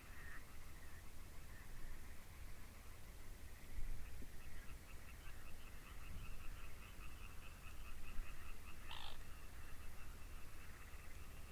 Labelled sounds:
Baillon's Crake (Zapornia pusilla)
- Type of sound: call